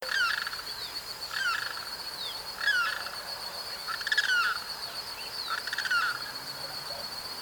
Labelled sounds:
Limpkin (Aramus guarauna)
- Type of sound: song
- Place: Doutor Pedrinho, Doutor Pedrinho, Santa Catarina, Brazil
- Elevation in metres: 500
- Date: 2015-10-06 14:47